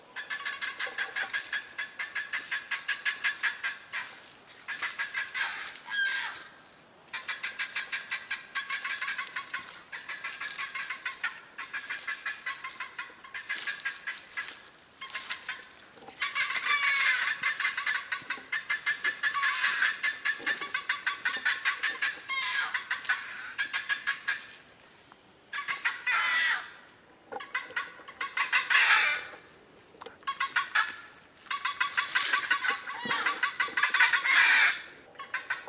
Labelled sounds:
Red-throated Caracara (Ibycter americanus)
- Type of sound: alarm call
- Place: Trilha do rio - Flona de Carajás - Parauapebas, Pará, Brazil
- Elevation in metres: 150
- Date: 2023-09-11 15:54